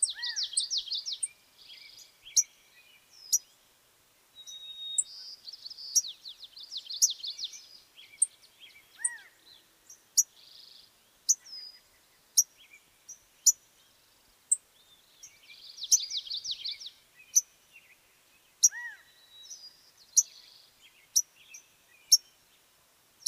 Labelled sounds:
White-crowned Sparrow (Zonotrichia leucophrys)
- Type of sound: call